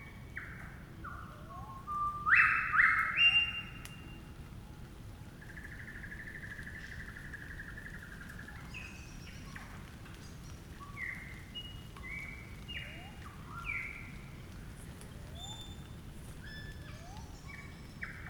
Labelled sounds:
Albert's Lyrebird (Menura alberti)